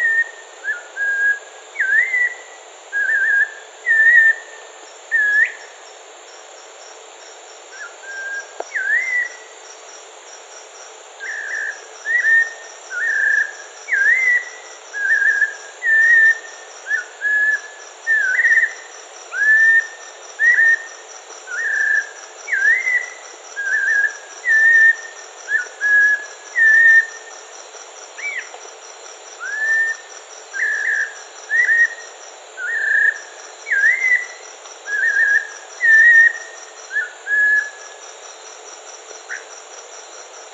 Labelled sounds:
White-necked Thrush (Turdus albicollis)
- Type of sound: song